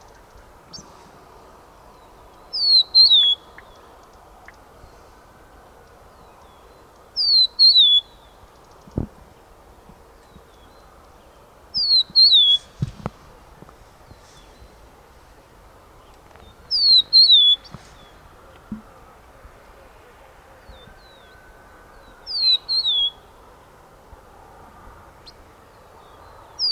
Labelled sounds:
Rufous-naped Lark (Mirafra africana)